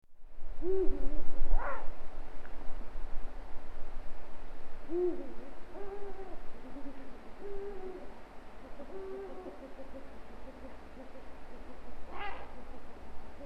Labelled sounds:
Eurasian Eagle-Owl (Bubo bubo)
- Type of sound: display
- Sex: female, male
- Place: Kopsuo, Asikkala, Finland
- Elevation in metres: 110
- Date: 1988-03-20